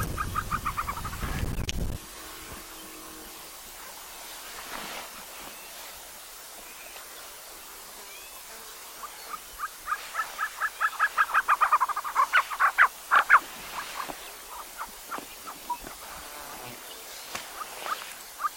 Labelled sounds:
Tibetan Snowcock (Tetraogallus tibetanus)